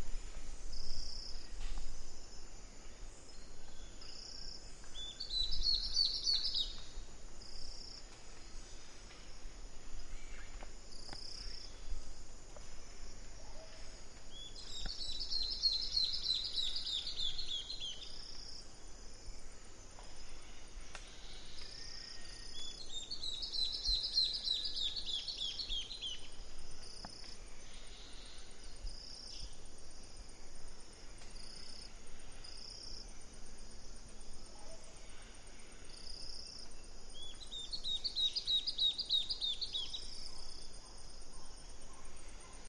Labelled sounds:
Spot-backed Antbird (Hylophylax naevius)
- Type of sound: song